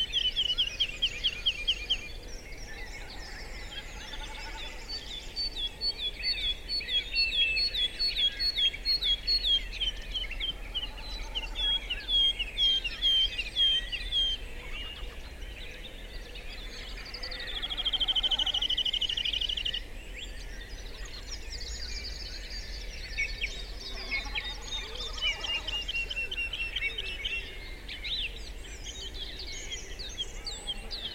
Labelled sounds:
Woodlark (Lullula arborea)
- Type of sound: song